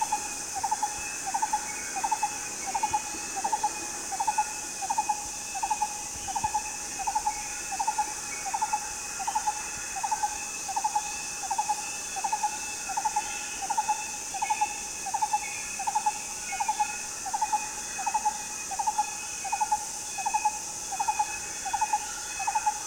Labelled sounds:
Green-eared Barbet (Psilopogon faiostrictus)
- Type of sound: song
- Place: Unmarked Fire Trail, Sakaerat Environmental Research Station, Thailand
- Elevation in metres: 450
- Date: 2014-03-11 09:15
- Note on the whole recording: One in big tree, along road through dry, semi-evergreen forest above park HQ at 450m